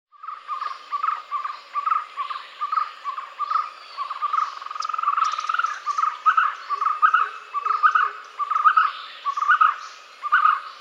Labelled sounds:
White-cheeked Barbet (Psilopogon viridis)